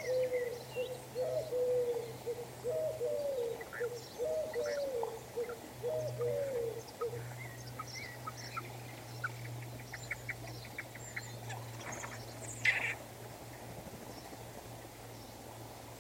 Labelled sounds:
Common Starling (Sturnus vulgaris)